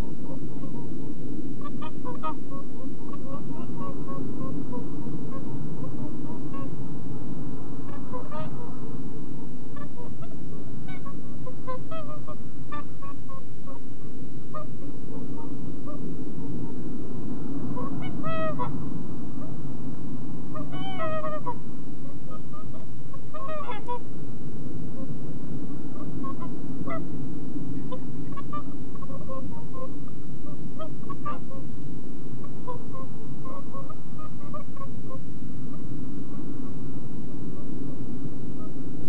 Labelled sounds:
Whooper Swan (Cygnus cygnus)
- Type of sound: call